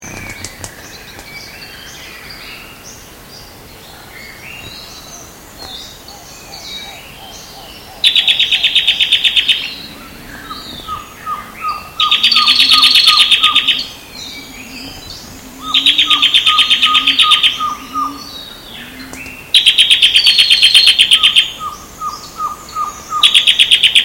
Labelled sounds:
Bar-throated Apalis (Apalis thoracica)
- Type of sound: song
- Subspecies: uluguru
- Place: Kimhandu Hill, Kipalu camp, Uluguru South F.R, Morogoro Region, Tanzania
- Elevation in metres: 2145
- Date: 1992-10-22 05:57
- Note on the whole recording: First the unique 'wing-snapping', followed by the scarce swift and then the white-tailed crested flycatcher, tauraco on a distance and then the rather loud duet song